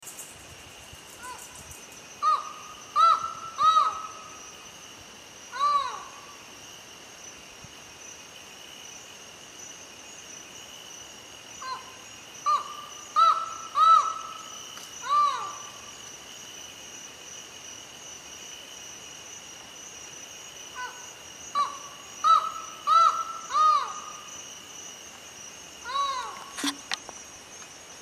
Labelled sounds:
Collared Forest Falcon (Micrastur semitorquatus)
- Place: Reserva Biologica das Perobas, Brazil
- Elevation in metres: 550
- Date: 2011-09-05